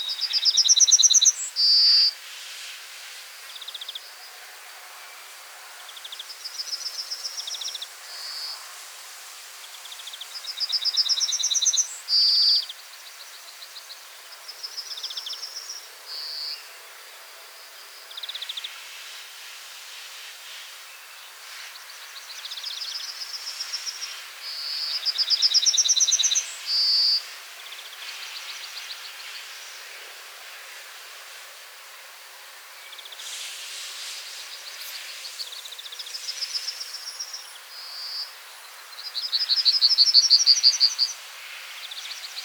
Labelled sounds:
Yellowhammer (Emberiza citrinella)
- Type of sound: song